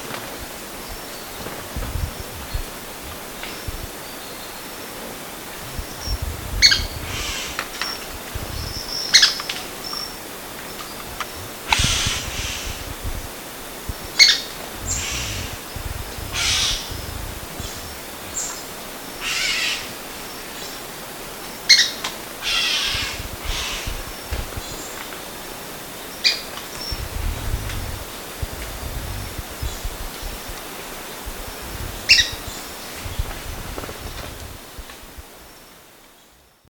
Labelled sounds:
Stub-tailed Spadebill (Platyrinchus cancrominus)
- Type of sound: call